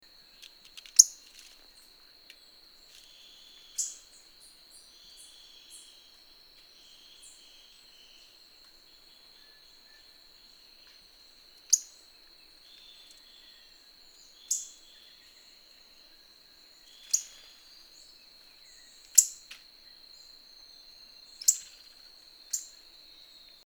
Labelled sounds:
Slate-colored Grosbeak (Saltator grossus)
- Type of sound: call
- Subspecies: grossus
- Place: Santa Cecilia track, above Paquisha, Zamora-Chinchipe, Ecuador
- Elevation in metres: 1740
- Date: 2011-08-08 08:00
- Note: natural vocalization; calls from a male of a pair of birds. Unusually high for this species